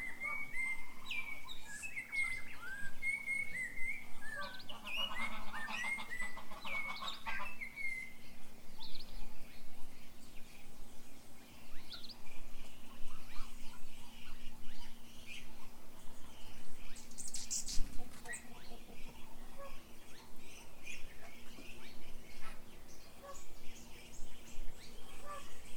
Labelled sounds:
Yellow-backed Oriole (Icterus chrysater)
- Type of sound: song